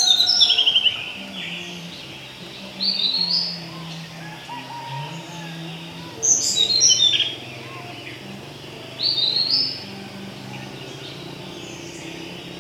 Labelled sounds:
Grey-headed Canary-flycatcher (Culicicapa ceylonensis)
- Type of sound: song